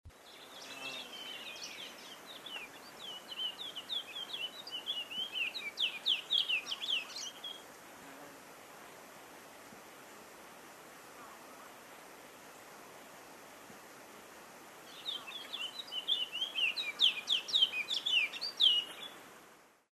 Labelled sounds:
Thick-billed Seed Finch (Sporophila funerea)
- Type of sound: song
- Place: Las Delicias, Nicaragua
- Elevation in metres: 0